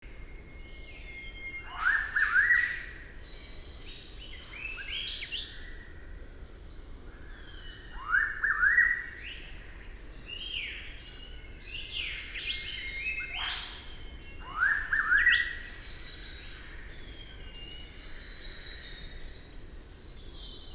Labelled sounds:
Noisy Pitta (Pitta versicolor)
- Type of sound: song
- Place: Lamington National Park (near O'reilly), Queensland, Australia
- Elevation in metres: 900
- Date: 2011-10-22 05:30